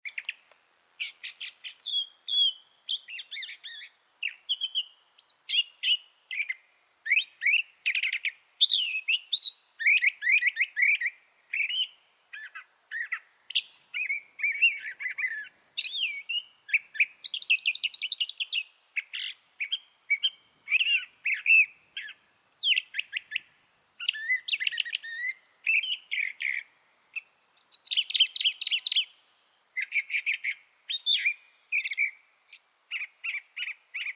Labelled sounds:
Crissal Thrasher (Toxostoma crissale)
- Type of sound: song
- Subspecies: crissale
- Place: San Bernardino National Wildlife Refuge, Cochise County, Arizona, United States
- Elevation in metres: 1100
- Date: 2010-03-17 09:40
- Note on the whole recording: second recording of this individual, which is different from any recorded on other visits